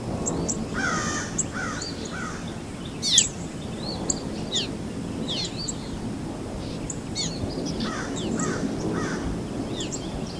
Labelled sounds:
American Cliff Swallow (Petrochelidon pyrrhonota)
- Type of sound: call